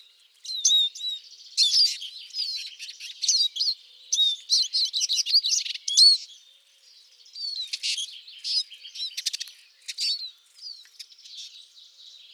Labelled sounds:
Eurasian Siskin (Spinus spinus)
- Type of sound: call, flight call
- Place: Włodawa (near Wlodawa), włodawski, lubelskie, Poland
- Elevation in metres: 160
- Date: 2019-03-23 07:00